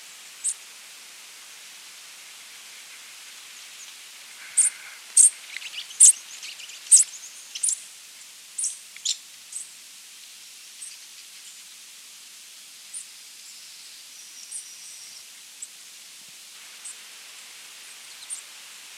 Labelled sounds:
Scarlet-bellied Mountain Tanager (Anisognathus igniventris)